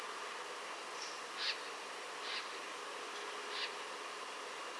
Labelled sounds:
Common Snipe (Gallinago gallinago)
- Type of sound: nocturnal flight call
- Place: Plaça Vila VNG - Catalunya, Spain
- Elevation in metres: 20
- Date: 2021-10-27 04:19
- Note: NocMig in the Catalan coast